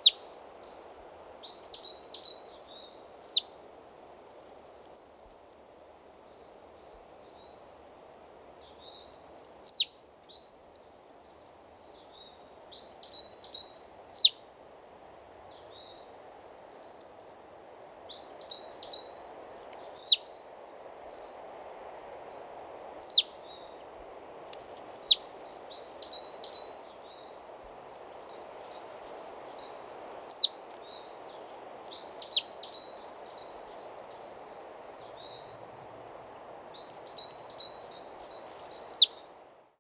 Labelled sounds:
Coal Tit (Periparus ater)
- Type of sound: alarm call